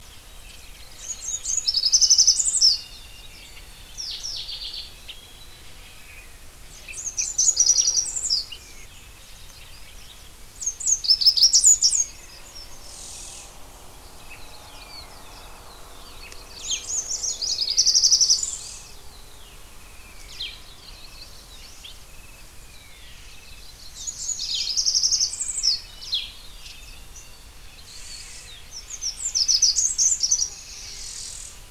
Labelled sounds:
Red Warbler (Cardellina rubra)
- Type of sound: song
- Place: Cerro San Felipe (La Cumbre), Oaxaca, Mexico
- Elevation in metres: 2600
- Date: 2001-03-11 08:00
- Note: ID certainty 100%. (Archiv. tape 121 side A track 32 seq. A)